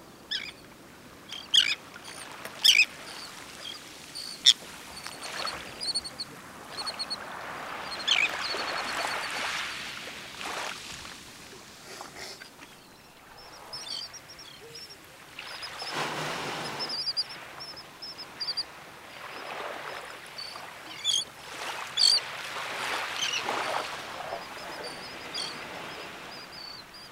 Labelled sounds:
Lesser Crested Tern (Thalasseus bengalensis)